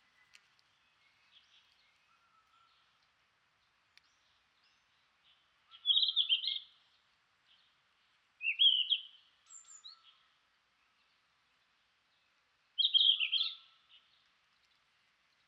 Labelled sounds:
Yellow-rumped Flycatcher (Ficedula zanthopygia)
- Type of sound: song